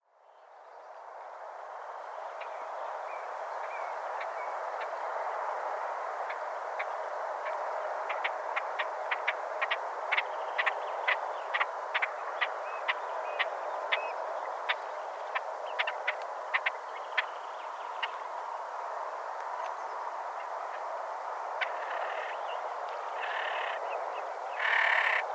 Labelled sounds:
Great Crested Grebe (Podiceps cristatus)
- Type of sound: call
- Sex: female, male
- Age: adult
- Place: Sandemar, Sweden
- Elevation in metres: 10
- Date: 2021-04-08 12:00
- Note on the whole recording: Adult pair in courtship